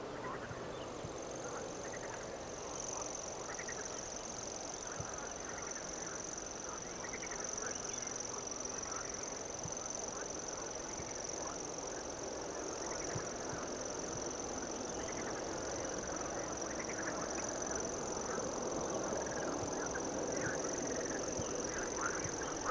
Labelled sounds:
Common Grasshopper Warbler (Locustella naevia)
- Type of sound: song